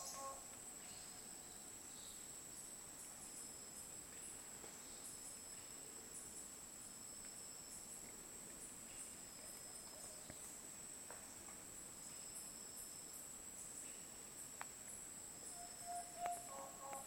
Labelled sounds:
Thrush-like Antpitta (Myrmothera campanisona)
- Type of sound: song